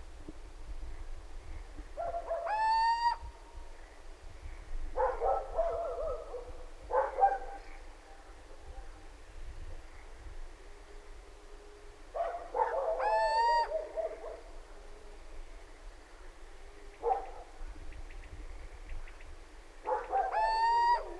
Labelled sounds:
Little Owl (Athene noctua)
- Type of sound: song